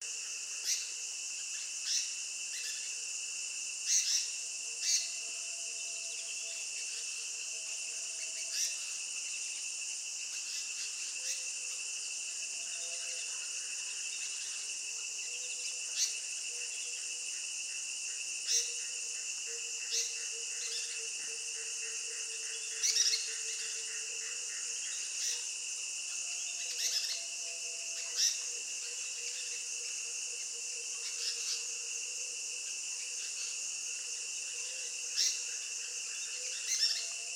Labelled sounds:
Red-bellied Paradise Flycatcher (Terpsiphone rufiventer)
- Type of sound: alarm call
- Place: Ankasa, Ghana
- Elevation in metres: 70
- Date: 2023-01-03 15:00